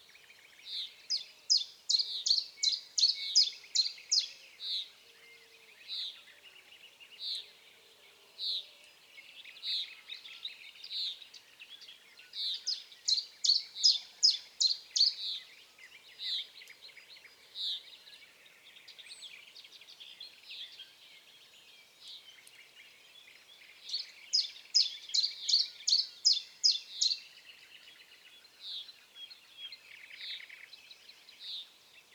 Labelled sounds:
Common Chiffchaff (Phylloscopus collybita)
- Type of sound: song